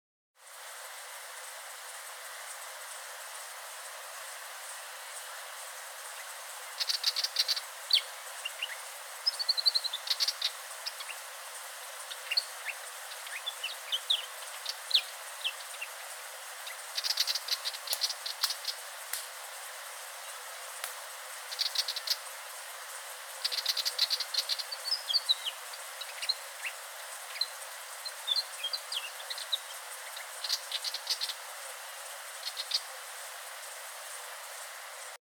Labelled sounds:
Willie Wagtail (Rhipidura leucophrys)
- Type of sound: call
- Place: Kings Park, City of Perth, Western Australia, Australia
- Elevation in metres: 50
- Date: 2021-01-13 11:00
- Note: Recording not modified significantly, apart from minimal removal of some background noise. One bird calling from less than 2m away from the recordist, perched on a tree branch. Weather warm and sunny, cloud cover <10%